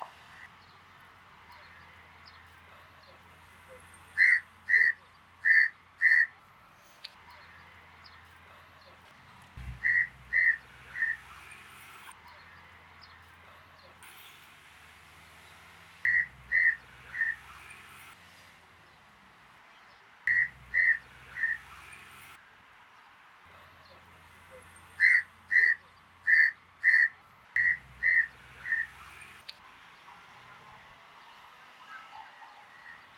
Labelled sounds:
House Crow (Corvus splendens)
- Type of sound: call
- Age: adult
- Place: Aqaba Bird Observatory (near Aqaba), Liwa Qasabat al-Aqaba, Aqaba Governorate, Jordan
- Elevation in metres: 20
- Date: 2022-04-26 17:00
- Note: Single individual calling from grounds of reserve